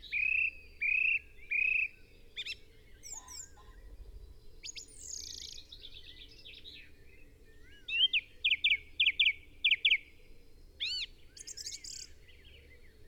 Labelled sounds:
Song Thrush (Turdus philomelos)
- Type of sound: song